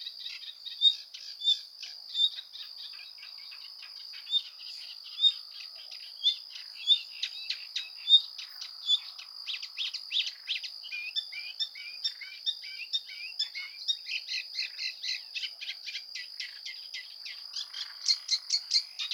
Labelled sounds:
Eurasian Reed Warbler (Acrocephalus scirpaceus)
- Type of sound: song